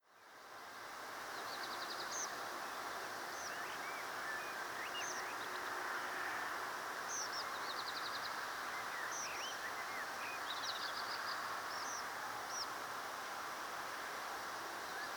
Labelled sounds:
Tree Pipit (Anthus trivialis)
- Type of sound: nocturnal flight call
- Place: Tarnos, Landes, Nouvelle-Aquitaine, France
- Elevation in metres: 40
- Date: 2021-04-21 05:30